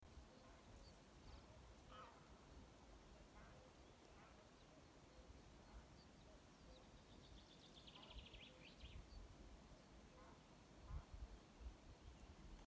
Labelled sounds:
Common Cuckoo (Cuculus canorus)
- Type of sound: song
- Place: Arboga Municipality, Västmanlands län, Sweden
- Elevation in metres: 30
- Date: 2020-05-21 18:30